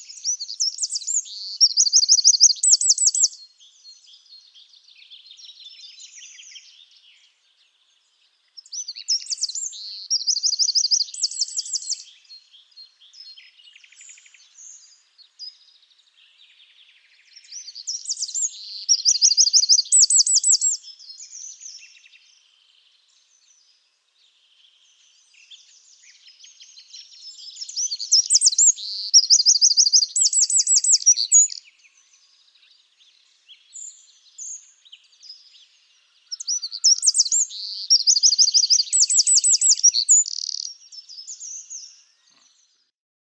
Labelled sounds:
Eurasian Wren (Troglodytes troglodytes)
- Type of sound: song